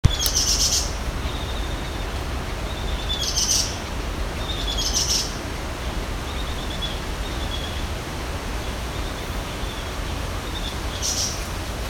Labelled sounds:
Yunnan Fulvetta (Alcippe fratercula)
- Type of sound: call
- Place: KM 34.5 Trail, Doi Inthanon National Park, Thailand
- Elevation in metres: 1600
- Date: 2019-01-14 09:30